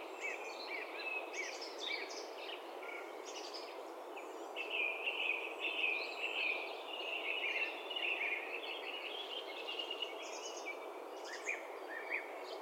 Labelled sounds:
Song Thrush (Turdus philomelos)
- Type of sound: song